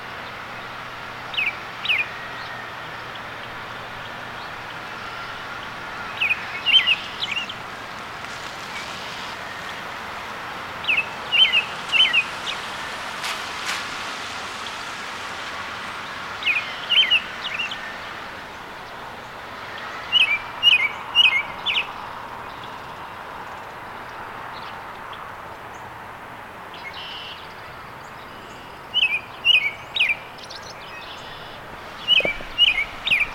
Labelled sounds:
American Robin (Turdus migratorius)